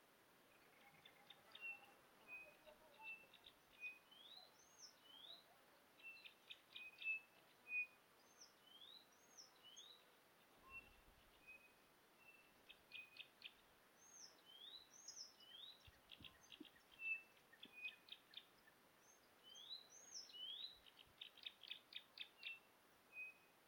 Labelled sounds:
Chinspot Batis (Batis molitor)
- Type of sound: song